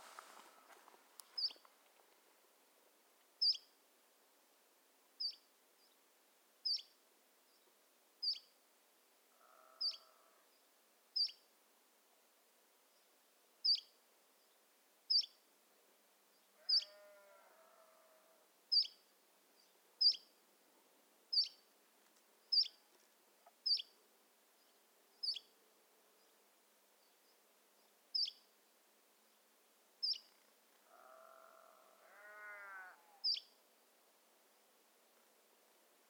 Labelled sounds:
Canary Islands Chiffchaff (Phylloscopus canariensis)
- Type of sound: call